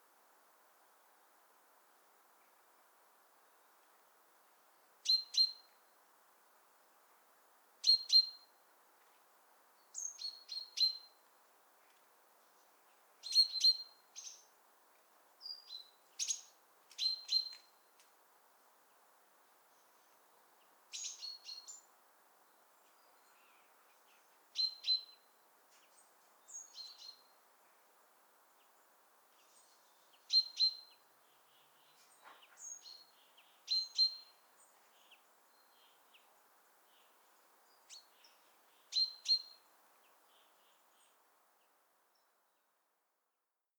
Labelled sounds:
Great Tit (Parus major)